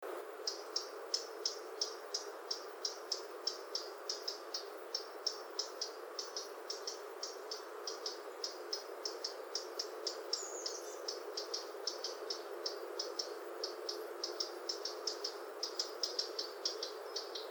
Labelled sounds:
Eurasian Blackcap (Sylvia atricapilla)
- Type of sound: alarm call
- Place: Augsburg, Siebentischwald, east of past Behringer Hof, Germany
- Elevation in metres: 500
- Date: 2017-08-14 19:00
- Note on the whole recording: in mixed forest -- sound was trapped (!) ..habi:'TANE.a-TÜ-REWE' ---- this is a 4 days lasting try to record birds in moult -...i fastened my recorder on a little tree, in a seldom of humans entered place in mixed forest -- ...sorry for the 'not so nice' acustis-noise-polution: this is a waterfall of river Lech -- ( ...and cars and train of some km's away routs). --- couse the bird "is no seen" he is difficulty to analyze and it is not 100% sure here!!